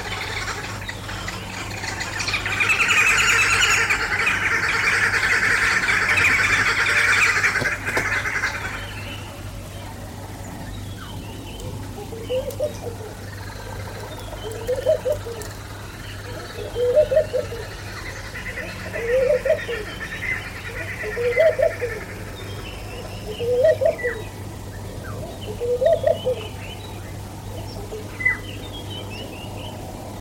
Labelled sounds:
Green Wood Hoopoe (Phoeniculus purpureus)
- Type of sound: call